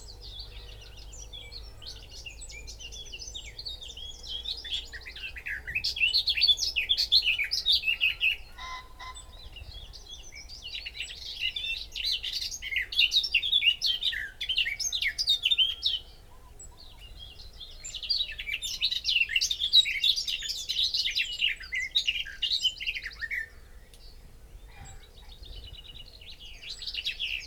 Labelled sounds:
Garden Warbler (Sylvia borin)
- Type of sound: song